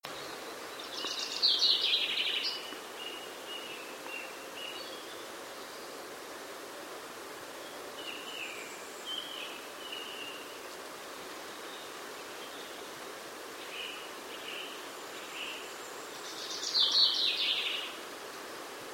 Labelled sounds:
Common Chaffinch (Fringilla coelebs)
- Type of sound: song
- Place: Sarrance, Pyrénées-Atlantiques, Nouvelle-Aquitaine, France
- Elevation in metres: 850
- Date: 2019-02-22 09:00